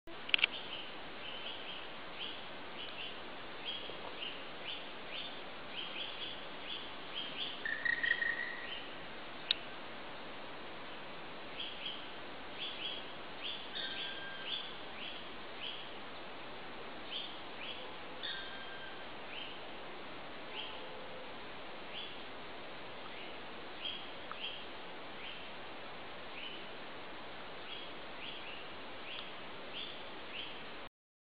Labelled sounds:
Black Woodpecker (Dryocopus martius)
- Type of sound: alarm call, call, flight call
- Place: Induno Olona, Varese, Lombardy, Italy
- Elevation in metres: 500
- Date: 2010-01-19 16:00